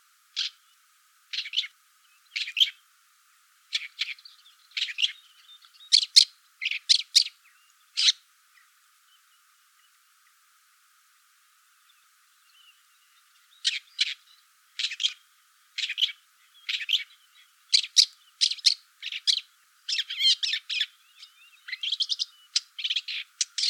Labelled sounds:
Woodchat Shrike (Lanius senator)
- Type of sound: song
- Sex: male
- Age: adult
- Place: Vitrolles, Bouches-du-Rhône, Provence-Alpes-Côte d'Azur, France
- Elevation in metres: 180
- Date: 2020-05-25 06:30